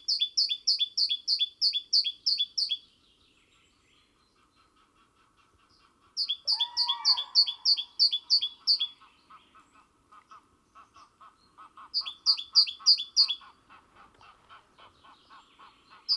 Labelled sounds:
Great Tit (Parus major)
- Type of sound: song